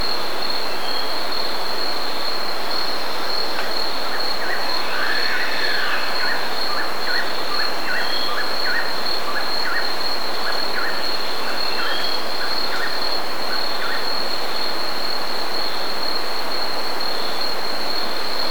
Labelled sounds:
Chestnut Wood Quail (Odontophorus hyperythrus)
- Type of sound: call
- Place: Parque Regional Barbas-Bremen, Filandia, Quindio. Sector Barbas, Colombia
- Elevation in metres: 1900
- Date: 2008-01-15 06:50
- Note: Ref: OHM021A 2041